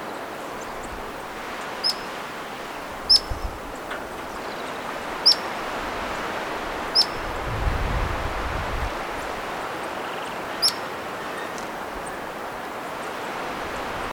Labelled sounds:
Giant Hummingbird (Patagona gigas)
- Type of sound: call